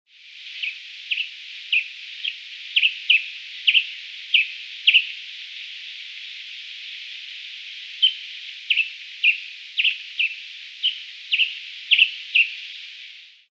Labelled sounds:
White-lined Tanager (Tachyphonus rufus)
- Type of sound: song
- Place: Establecimiento Los Picasos, Tres Marias, Formosa, Argentina
- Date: 2005-07-01